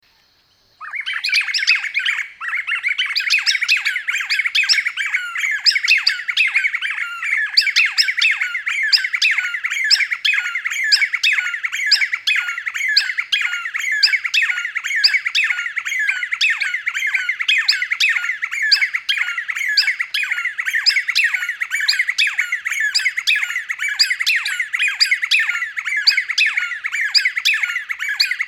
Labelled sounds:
White-fronted Nunbird (Monasa morphoeus)
- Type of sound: song
- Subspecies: peruana
- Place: Jatun Sacha Biological Station, Napo, Ecuador
- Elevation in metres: 420
- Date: 2012-12-14 08:15